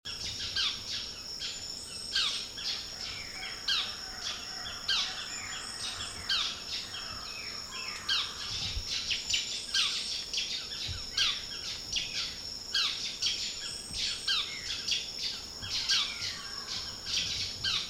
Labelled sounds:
Black-chinned Antbird (Hypocnemoides melanopogon)
- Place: PNN Chiribiquete, cunaré- Amú, Colombia
- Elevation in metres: 350
- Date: 2001-01-02